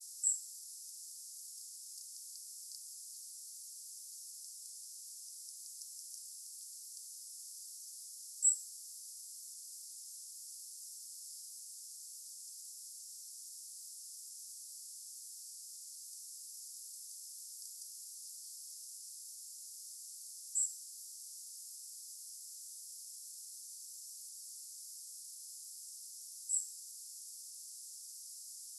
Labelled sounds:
Spotted Flycatcher (Muscicapa striata)
- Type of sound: call
- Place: Augsburg, Stadtwald, near Lech km: 49, 6, Germany
- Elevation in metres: 500
- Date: 2014-08-07 12:30
- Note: in mixed forest ...sound was trapped